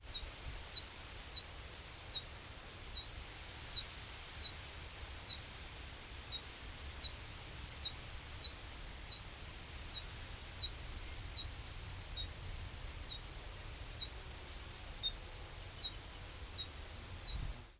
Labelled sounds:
Bluethroat (Luscinia svecica)
- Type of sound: alarm call
- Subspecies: cyanecula
- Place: Keverdijk, Noord-Holland, Netherlands
- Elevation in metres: 0
- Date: 2005-07-03 07:00
- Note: Alarming at breeding site